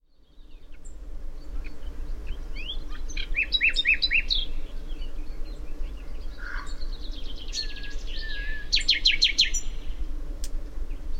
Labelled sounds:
Common Nightingale (Luscinia megarhynchos)
- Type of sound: song
- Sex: male
- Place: Haut de Saulcy, Lemud, Moselle, Grand Est, France
- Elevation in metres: 220
- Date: 2020-04-11 18:30